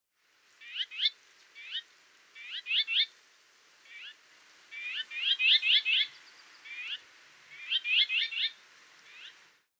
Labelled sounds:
Common Whitethroat (Curruca communis)
- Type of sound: call
- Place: Woumen, West-Vlaanderen, Belgium
- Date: 2009-04-24 21:00